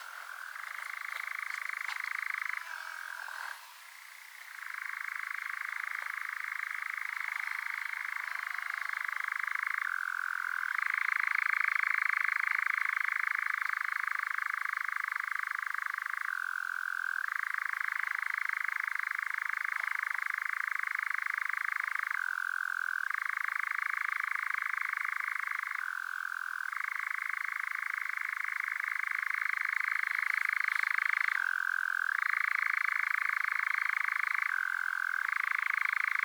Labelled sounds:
European Nightjar (Caprimulgus europaeus)
- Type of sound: song